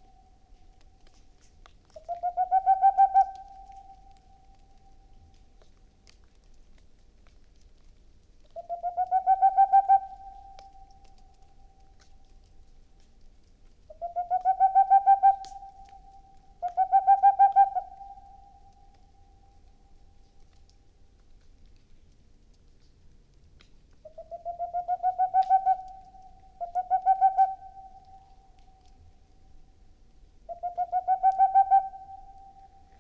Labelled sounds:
Boreal Owl (Aegolius funereus)
- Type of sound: song